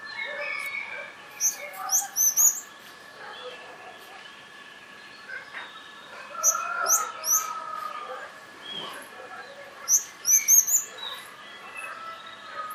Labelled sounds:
Crowned Slaty Flycatcher (Griseotyrannus aurantioatrocristatus)
- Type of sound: song
- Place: Reserva do Setor Sítio de Recreio Caraíbas-Goiânia, Goiás, Brazil
- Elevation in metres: 750
- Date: 2020-10-08 5:37